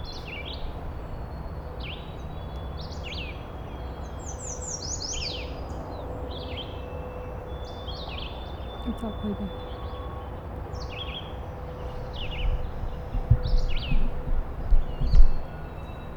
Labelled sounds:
White-throated Sparrow (Zonotrichia albicollis)
- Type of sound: song